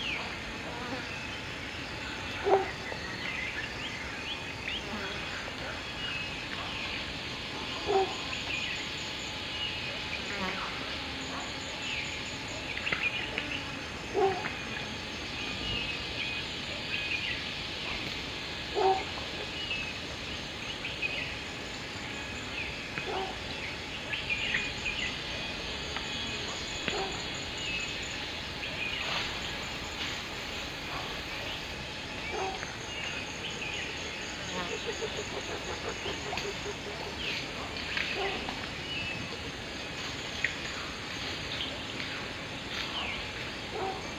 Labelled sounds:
Hylarana mortenseni
- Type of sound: advertisement call